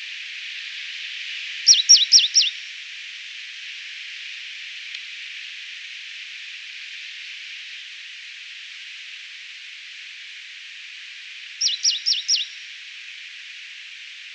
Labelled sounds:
Dusky Warbler (Phylloscopus fuscatus)
- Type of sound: song